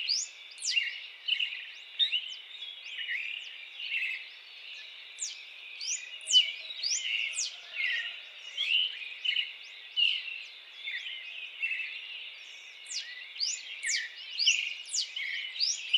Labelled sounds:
Blue-and-yellow Tanager (Rauenia bonariensis)
- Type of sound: dawn song